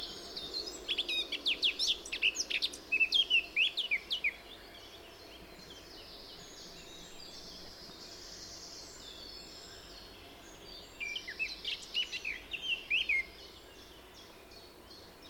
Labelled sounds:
Eurasian Blackcap (Sylvia atricapilla)
- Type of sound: song
- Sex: male
- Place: Bernissart, Hainaut, Wallonie, Belgium
- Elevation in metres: 20
- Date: 2020-05-21 07:00